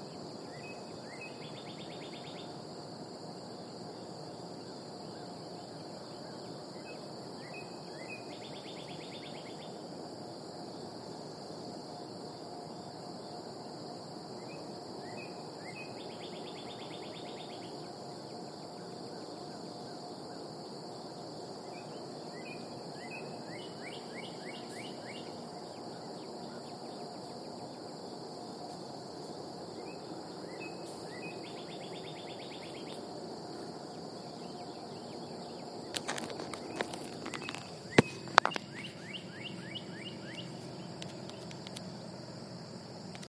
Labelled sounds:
Northern Cardinal (Cardinalis cardinalis)